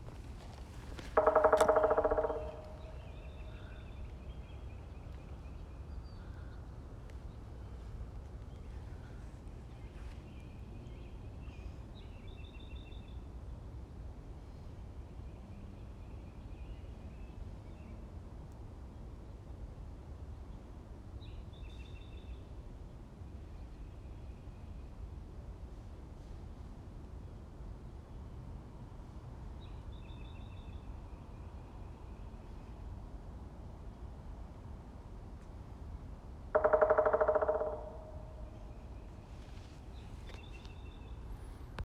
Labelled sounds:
Pileated Woodpecker (Dryocopus pileatus)
- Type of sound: drumming
- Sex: male
- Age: adult
- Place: Rock Creek Golf Course, Washington, District of Columbia, United States
- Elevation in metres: 50
- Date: 2023-03-22 7:42